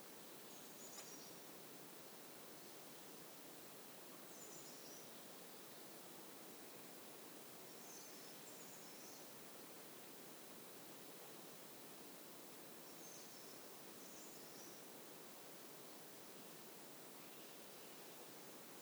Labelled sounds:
Snowy-browed Flycatcher (Ficedula hyperythra)
- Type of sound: song